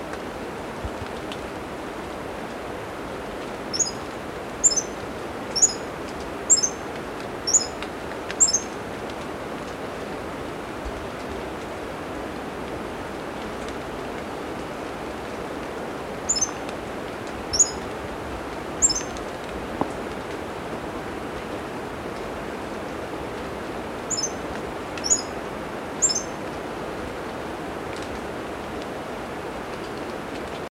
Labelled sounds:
Streak-necked Flycatcher (Mionectes striaticollis)
- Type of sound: song